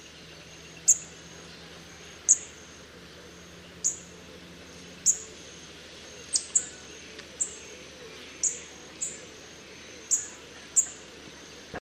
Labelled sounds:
Striated Starling (Aplonis striata)
- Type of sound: call